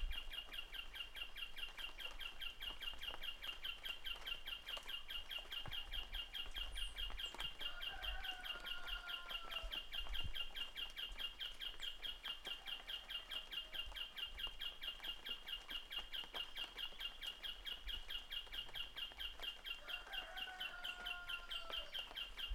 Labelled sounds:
El Oro Tapaculo (Scytalopus robbinsi)